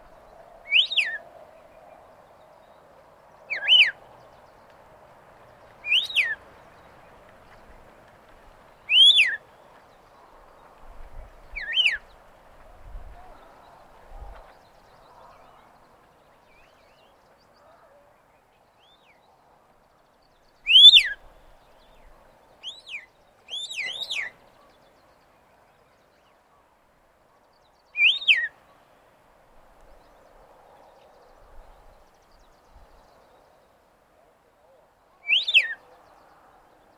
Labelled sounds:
Tristram's Starling (Onychognathus tristramii)
- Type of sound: song